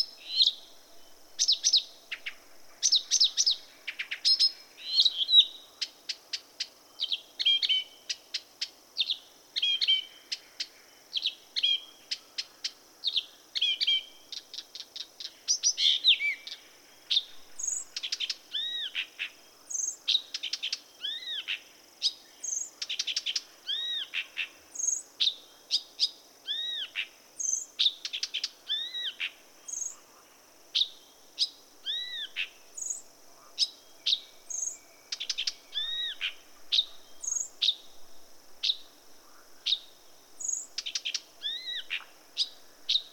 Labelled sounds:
Blyth's Reed Warbler (Acrocephalus dumetorum)